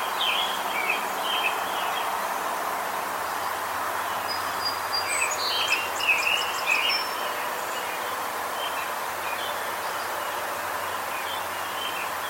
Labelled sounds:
Song Sparrow (Melospiza melodia)
- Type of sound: song